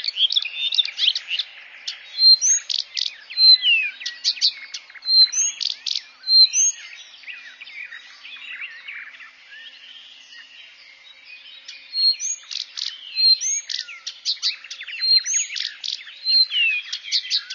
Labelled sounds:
Blyth's Reed Warbler (Acrocephalus dumetorum)